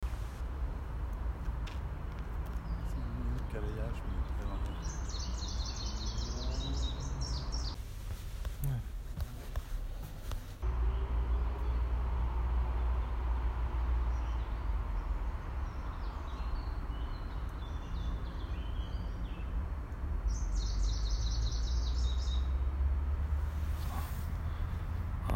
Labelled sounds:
Greenish Warbler (Phylloscopus trochiloides)
- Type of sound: song
- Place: Malmö, Malmö Municipality, Skåne län, Sweden
- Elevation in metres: 20
- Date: 2018-05-25 06:30